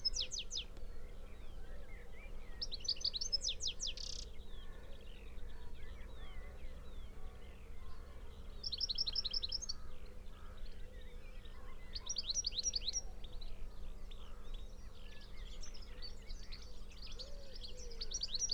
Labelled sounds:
European Goldfinch (Carduelis carduelis)
- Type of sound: song
- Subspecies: carduelis
- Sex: male
- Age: adult
- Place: Ryedale District (near Helperthorpe), North Yorkshire, England, United Kingdom
- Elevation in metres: 80
- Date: 2022-04-30 06:46
- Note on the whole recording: Goldfinch song ... not edited ... background noise